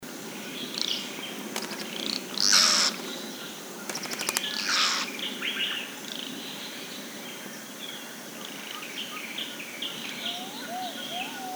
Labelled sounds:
Ashy-headed Green Pigeon (Treron phayrei)
- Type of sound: call
- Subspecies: phayrei
- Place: Cát Tiên National Park, Tân Phú, Dong Nai, Vietnam
- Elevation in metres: 140
- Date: 2014-03-14 07:51
- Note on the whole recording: Calls made by (presumably) the male during mating